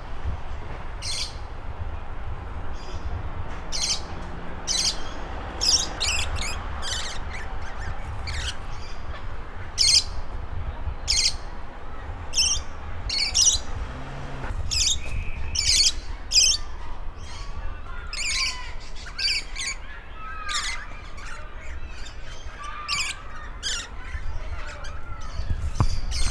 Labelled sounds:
Musk Lorikeet (Glossopsitta concinna)
- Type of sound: call